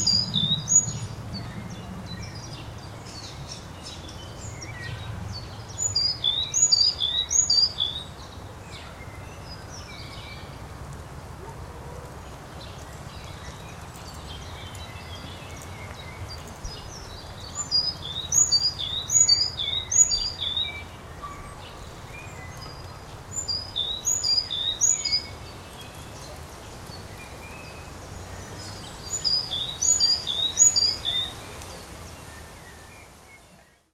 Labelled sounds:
Great Tit (Parus major)